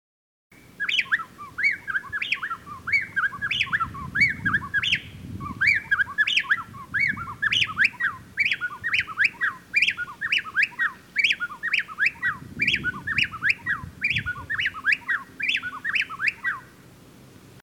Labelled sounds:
Plain-tailed Wren (Pheugopedius euophrys)
- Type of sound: song
- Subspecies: atriceps
- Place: Loja: Cajanuma, Ecuador
- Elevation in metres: 2700
- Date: 1991-04-04